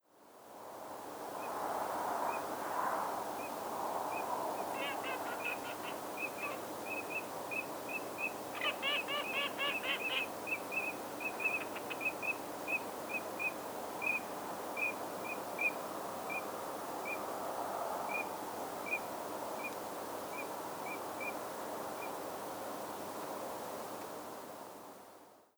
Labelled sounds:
Eurasian Teal (Anas crecca)
- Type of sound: nocturnal flight call
- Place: Tartu, Tartu City, Tartu maakond, Estonia
- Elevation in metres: 70
- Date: 2022-04-27 00:00